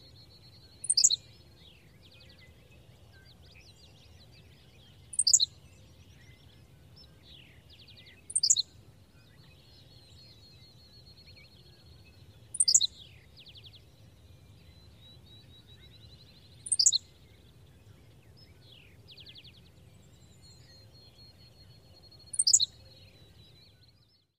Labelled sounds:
Henslow's Sparrow (Centronyx henslowii)
- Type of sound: song